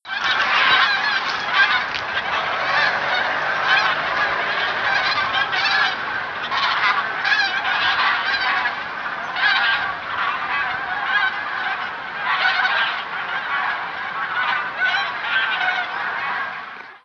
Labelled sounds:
Greater White-fronted Goose (Anser albifrons)
- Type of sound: flight call
- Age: adult
- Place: Seocheon, Chungcheongnam-do, South Korea
- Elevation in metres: 10
- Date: 2019-10-26 08:30